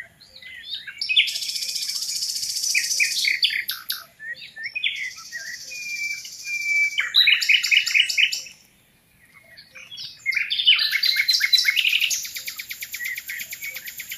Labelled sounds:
Common Nightingale (Luscinia megarhynchos)
- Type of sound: song